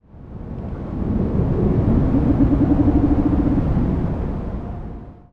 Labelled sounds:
Plumbeous Rail (Pardirallus sanguinolentus)
- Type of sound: call
- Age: adult
- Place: Tranque La Cadellada, Batuco, Región Metropolitana, Chile
- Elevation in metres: 480
- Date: 2023-06-25 08:30
- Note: ZOOM0011 - Piden Low Calls 2.wav